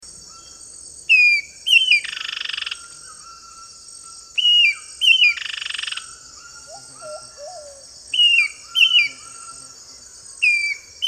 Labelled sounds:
Eastern Woodhaunter (Automolus subulatus)
- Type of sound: song
- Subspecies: subulatus
- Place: Yasuní Research Station, Parque Nacional Yasuní, Orellana, Ecuador
- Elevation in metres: 250
- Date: 2010-08-20 17:40